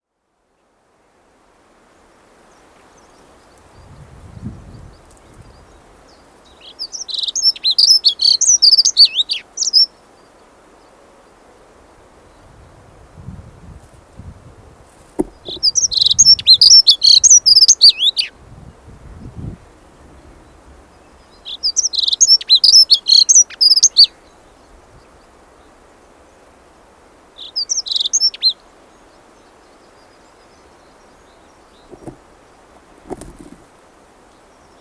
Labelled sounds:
Dunnock (Prunella modularis)
- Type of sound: song
- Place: Niton, Isle of Wight, England, United Kingdom
- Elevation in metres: 90
- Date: 2021-04-01 08:52